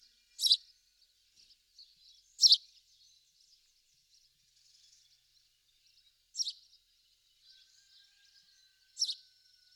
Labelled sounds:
House Sparrow (Passer domesticus)
- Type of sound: call
- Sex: male
- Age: adult
- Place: Concordia Municipality, Sinaloa, Mexico
- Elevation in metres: 2000
- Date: 2020-07-10 06:30